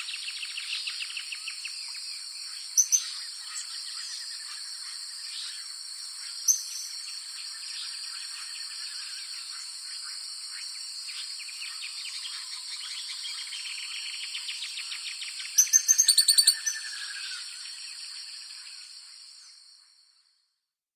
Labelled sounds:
Cattle Tyrant (Machetornis rixosa)
- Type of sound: call